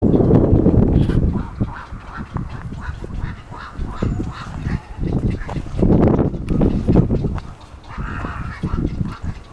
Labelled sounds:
Black-crowned Night Heron (Nycticorax nycticorax)
- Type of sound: call
- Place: Astara, Azerbaijan
- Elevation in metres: 0
- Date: 2019-04-15 09:30